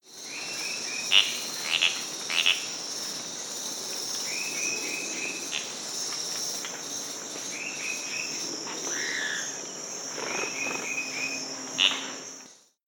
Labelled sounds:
Black-tailed Tityra (Tityra cayana)
- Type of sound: song
- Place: BDFFP, Amazonas state, Brazil
- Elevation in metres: 110